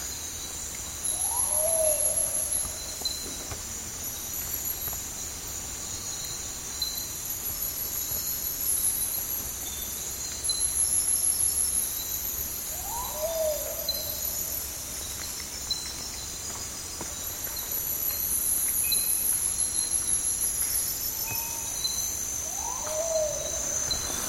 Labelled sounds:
Long-tailed Potoo (Nyctibius aethereus)
- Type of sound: song
- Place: Moju, Para, Brazil
- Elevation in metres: 40
- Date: 2013-09-29 05:00
- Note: in logged primary forest